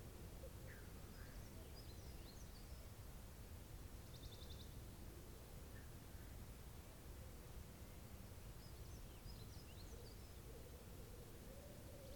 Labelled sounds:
Black Grouse (Lyrurus tetrix)
- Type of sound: song